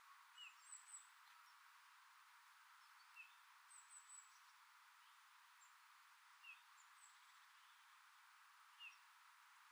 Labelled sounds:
Eurasian Bullfinch (Pyrrhula pyrrhula)
- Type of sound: call
- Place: Oder-Spree (near Storkow (Mark)), Brandenburg, Germany
- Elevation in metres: 40
- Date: 2020-07-27 05:31